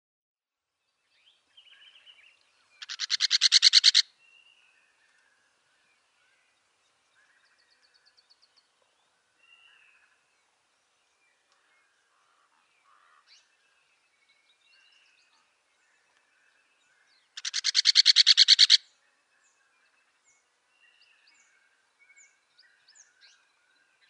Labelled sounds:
Cardinal Woodpecker (Dendropicos fuscescens)
- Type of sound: call
- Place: Ladysmith area, Kwazulu-Natal, South Africa
- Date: 2014-10-27 09:00